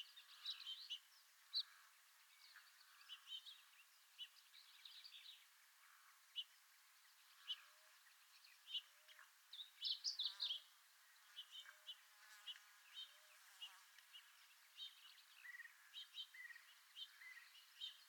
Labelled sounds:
Varied Bunting (Passerina versicolor)
- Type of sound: subsong